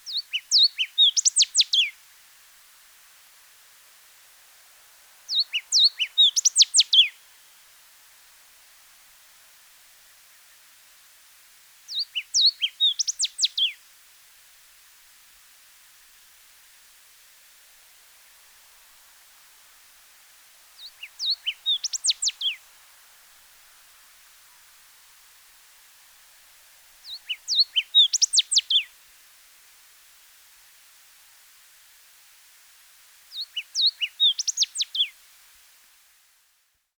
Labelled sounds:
Striped Pipit (Anthus lineiventris)
- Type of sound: song